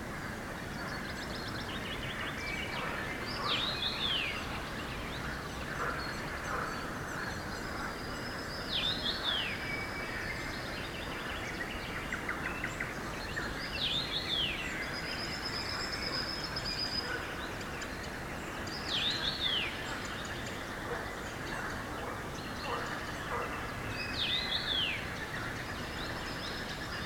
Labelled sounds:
Common Rosefinch (Carpodacus erythrinus)
- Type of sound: song